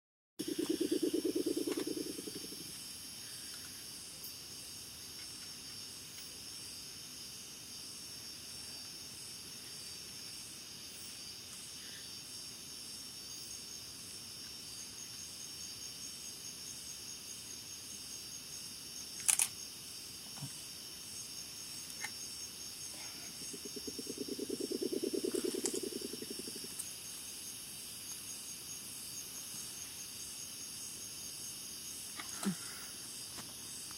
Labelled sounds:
Band-bellied Owl (Pulsatrix melanota)
- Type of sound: subsong
- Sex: male
- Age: adult
- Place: Guamal, Meta, Colombia
- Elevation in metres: 1000
- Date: 2020-06-12 19:30